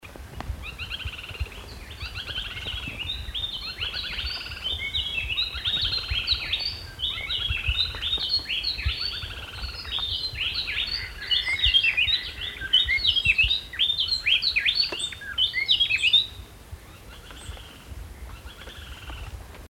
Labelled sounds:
Hermit Wood Wren (Henicorhina anachoreta)
- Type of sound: song
- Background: Turdus fuscater (calls), Scytalopus latebricola (excited song)
- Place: Magdalena: San Lorenzo ridge, Sierra Nevada de Santa Marta, Colombia
- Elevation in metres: 2220
- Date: 2007-02-11 07:57
- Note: Humid forest. Krabbe (2008) cut 4. Tape reference: B 26